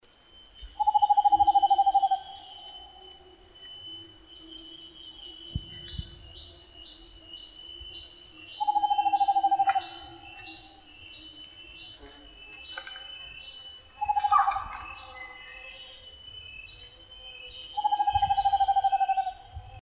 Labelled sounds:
Chestnut-winged Babbler (Cyanoderma erythropterum)
- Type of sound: call
- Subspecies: pyrrhophaeum
- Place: Way Kambas NP, Lampung, Sumatra, Indonesia
- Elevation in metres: 20
- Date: 2008-07-24